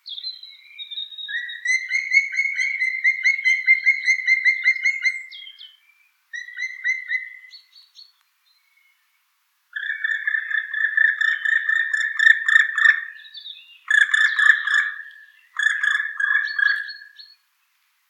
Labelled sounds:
Black Woodpecker (Dryocopus martius)
- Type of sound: call, flight call
- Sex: female, male
- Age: adult
- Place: Neustadt bei Coburg, Oberfranken, Bayern, Germany
- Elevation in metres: 340
- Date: 2022-03-25 18:00